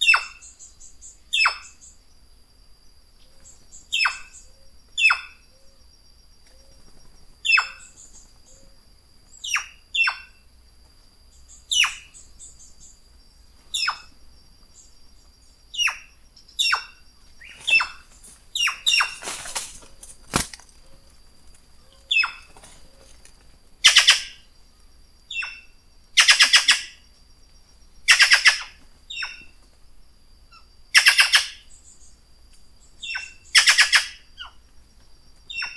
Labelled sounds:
Plush-crested Jay (Cyanocorax chrysops)
- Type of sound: song